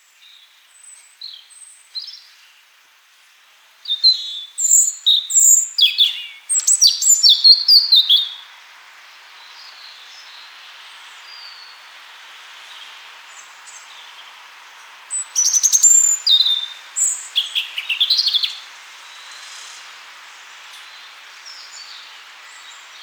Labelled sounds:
European Robin (Erithacus rubecula)
- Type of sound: song